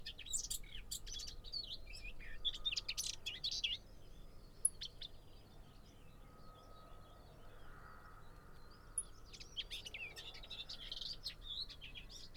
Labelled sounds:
Lesser Whitethroat (Curruca curruca)
- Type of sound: song, subsong
- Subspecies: curruca
- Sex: male
- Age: adult
- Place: Ryedale District, (near Weaverthorpe), North Yorkshire, England, United Kingdom
- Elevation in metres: 100
- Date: 2022-04-28 07:39